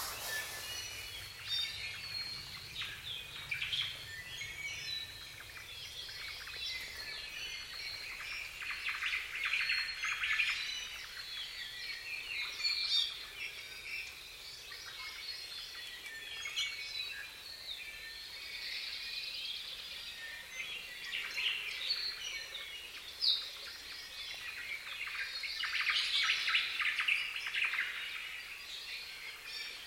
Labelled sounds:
Hawaii Creeper (Loxops mana)
- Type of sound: call